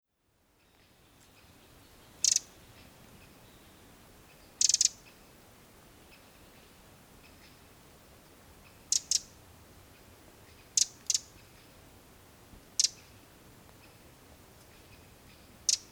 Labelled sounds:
Eurasian Wren (Troglodytes troglodytes)
- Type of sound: alarm call
- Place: Naturpark Stromberg-Heuchelberg, Baden-Württemberg, Germany
- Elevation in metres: 340
- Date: 2015-10-17
- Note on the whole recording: Alarming at me, but keeps on foraging in low vegetation. Noon, mixed forest